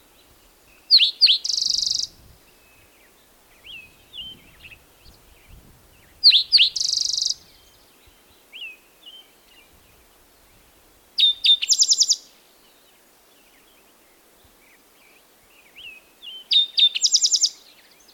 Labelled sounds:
Spotted Towhee (Pipilo maculatus)
- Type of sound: song